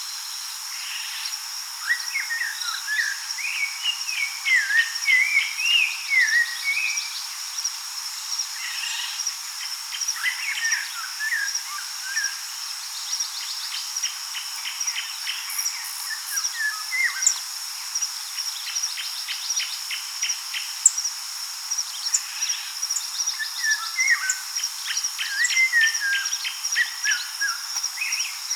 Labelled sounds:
Red-capped Robin-Chat (Cossypha natalensis)